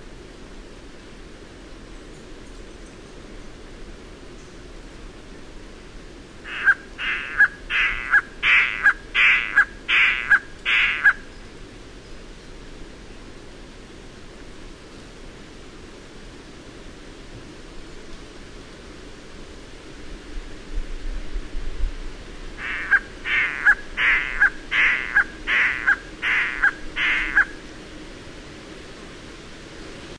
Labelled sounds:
Grey Antbird (Cercomacra cinerascens)